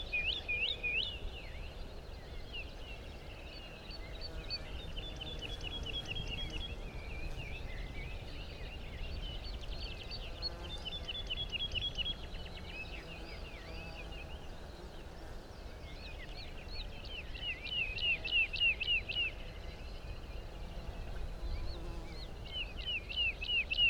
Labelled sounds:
Woodlark (Lullula arborea)
- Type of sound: song